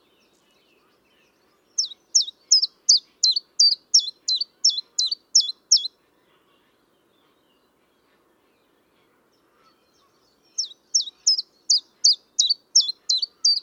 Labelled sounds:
Common Chiffchaff (Phylloscopus collybita)
- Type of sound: song